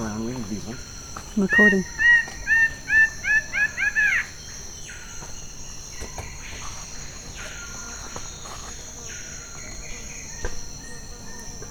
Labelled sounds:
Mouse-colored Antshrike (Thamnophilus murinus)
- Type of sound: song